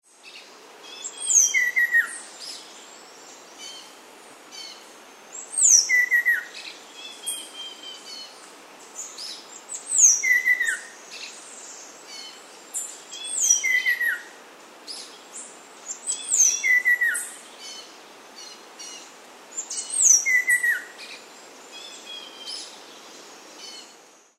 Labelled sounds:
Grey-breasted Wood Wren (Henicorhina leucophrys)
- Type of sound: song
- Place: PRN Barbas -Bremen // Sendero Yarumal, Colombia
- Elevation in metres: 1700
- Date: 2019-03-08 10:00